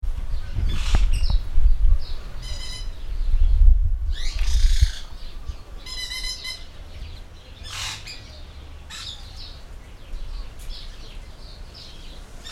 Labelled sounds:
Yellow-rumped Cacique (Cacicus cela)
- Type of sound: call
- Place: Iporá, State of Goiás, Brazil
- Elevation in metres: 600
- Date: 2015-06-24 15:43
- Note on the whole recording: In the yard in the city center